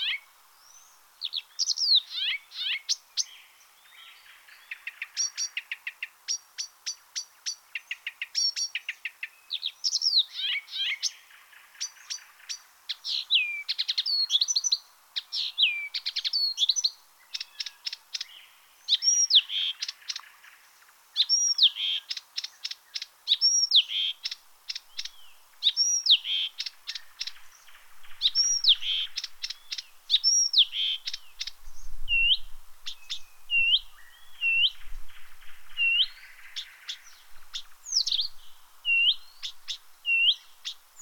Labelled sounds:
Blyth's Reed Warbler (Acrocephalus dumetorum)